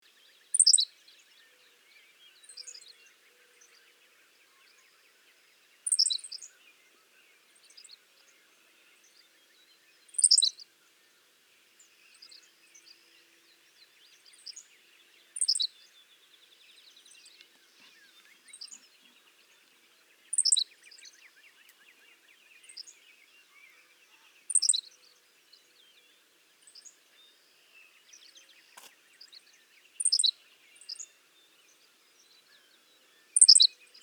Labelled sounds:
Henslow's Sparrow (Centronyx henslowii)
- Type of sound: song
- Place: Afton State Park, Washington County, Minnesota, United States
- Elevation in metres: 240
- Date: 2016-06-05 5:48
- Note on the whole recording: Singing from grasses along a prairie trail. Different bird than XC320476. Clear and cool morning just after sunrise